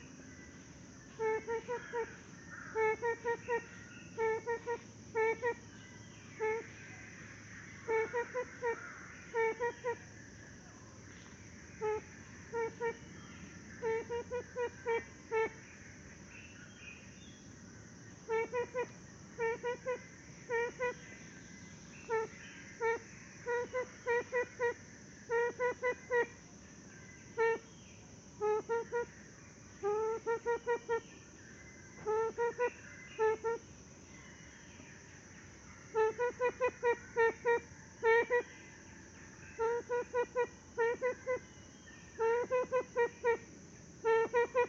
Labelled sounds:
Siamese Fireback (Lophura diardi)
- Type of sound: call